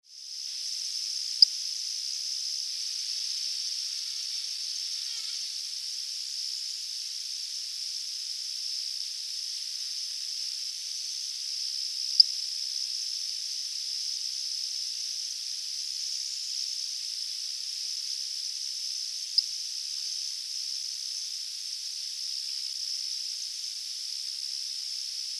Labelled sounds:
Sickle-winged Nightjar (Eleothreptus anomalus)
- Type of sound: song
- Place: Rincon Santa Maria, Ituzaingo, Corrientes, Argentina
- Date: 2003-01-11